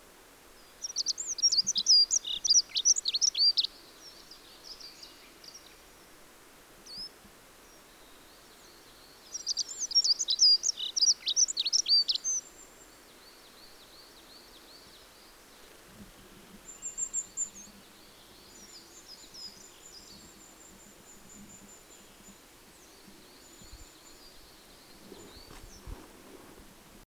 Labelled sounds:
Dunnock (Prunella modularis)